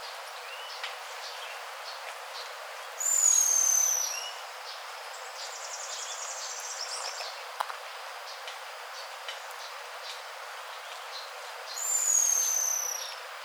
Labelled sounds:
White-whiskered Puffbird (Malacoptila panamensis)